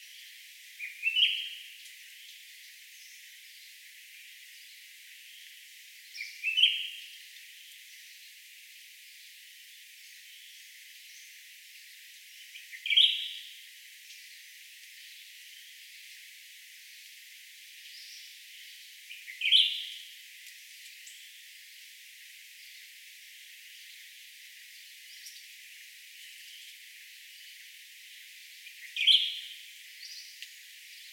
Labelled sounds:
Blue-winged Leafbird (Chloropsis moluccensis)
- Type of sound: call
- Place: Tambon Mu Si, Amphoe Pak Chong, Chang Wat Nakhon Ratchasima, Thailand
- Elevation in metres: 800
- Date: 2017-01-20 10:00